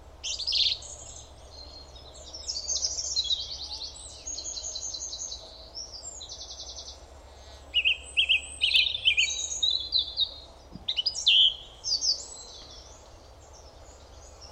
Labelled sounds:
Song Thrush (Turdus philomelos)
- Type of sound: song